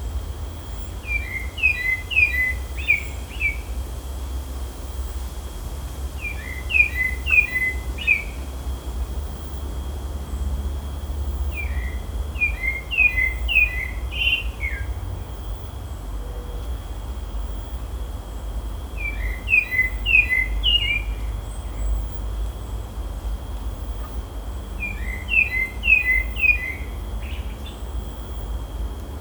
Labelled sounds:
Pale-breasted Thrush (Turdus leucomelas)
- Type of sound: song